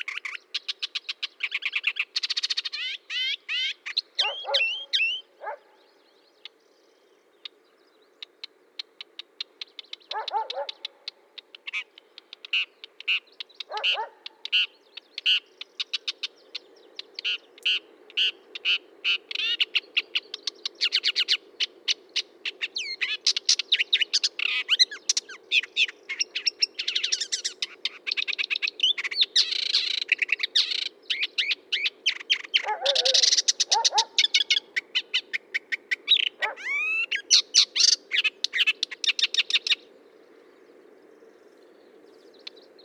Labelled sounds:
Thick-billed Warbler (Arundinax aedon)
- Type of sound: song